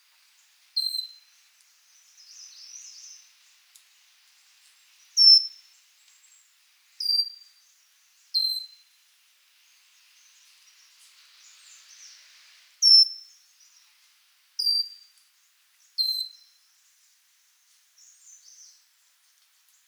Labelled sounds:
Pygmy Cupwing (Pnoepyga pusilla)